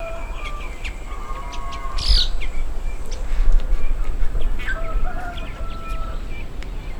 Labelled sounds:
Madagascar Wagtail (Motacilla flaviventris)
- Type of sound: call
- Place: Antsiranana Urban, Antsiranana Province, Madagascar
- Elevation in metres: 3
- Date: 2020-08-24 07:30